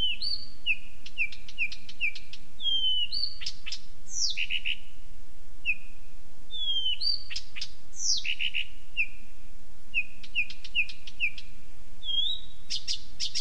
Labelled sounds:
Blyth's Reed Warbler (Acrocephalus dumetorum)
- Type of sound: song